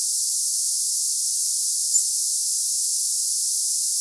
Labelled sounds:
Chipping Sparrow (Spizella passerina)
- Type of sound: nocturnal flight call
- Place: Rahway, Union County, New Jersey, United States
- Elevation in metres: 10
- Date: 2021-04-20 01:00